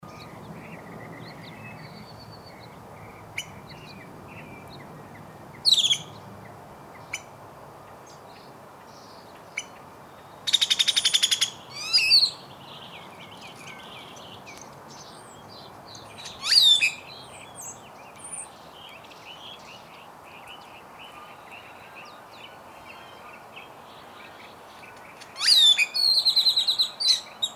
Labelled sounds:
Great-tailed Grackle (Quiscalus mexicanus)
- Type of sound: song
- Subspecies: nelsoni
- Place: Sunset Park, Las Vegas, Nevada, United States
- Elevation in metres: 600
- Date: 2009-03-05
- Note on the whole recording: Several noisey pairs in the park, fitting subspecies for me, no relation